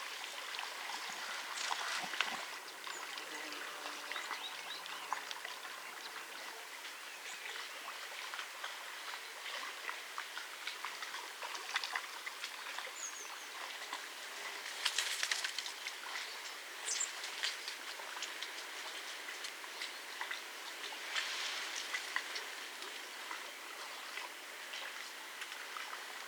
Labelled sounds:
Long-tailed Tit (Aegithalos caudatus)